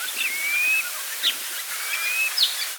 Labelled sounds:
Diamond Firetail (Stagonopleura guttata)
- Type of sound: call
- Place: Capertee Valley, NSW, Australia
- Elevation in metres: 400
- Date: 2019-10-18 08:30